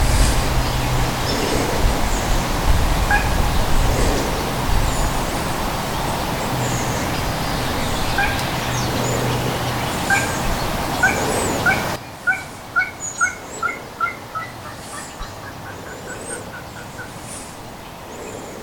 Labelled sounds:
Little Crake (Zapornia parva)
- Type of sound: song
- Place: Fysingen, Uppland, Sweden
- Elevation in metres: 0
- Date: 2015-06-19 07:30